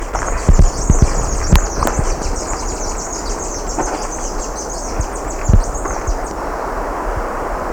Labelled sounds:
Tyrian Metaltail (Metallura tyrianthina)
- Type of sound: call
- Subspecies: quitensis
- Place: Yanacocha Reserve, Pichincha, Ecuador
- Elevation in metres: 3500
- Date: 1996-11-10